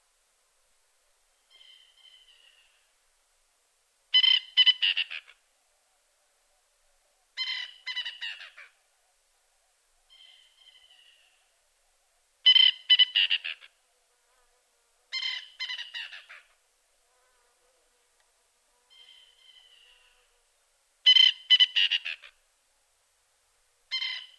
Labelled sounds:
White-throated Francolin (Campocolinus albogularis)
- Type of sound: song